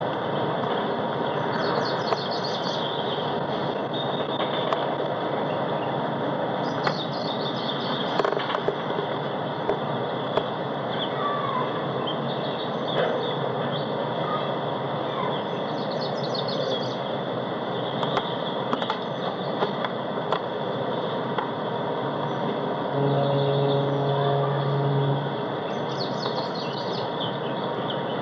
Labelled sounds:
Greenish Warbler (Phylloscopus trochiloides)
- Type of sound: song
- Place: Cheboksary, Russian Federation
- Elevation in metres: 140
- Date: 1991-06-15
- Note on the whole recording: Old record on Cassette Player